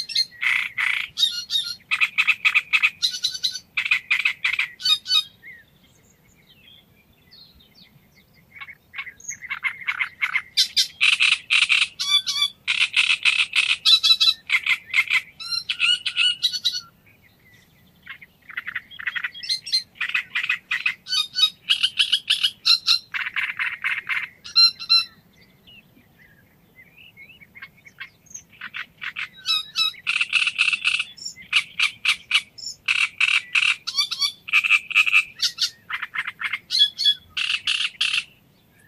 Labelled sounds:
Great Reed Warbler (Acrocephalus arundinaceus)
- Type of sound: song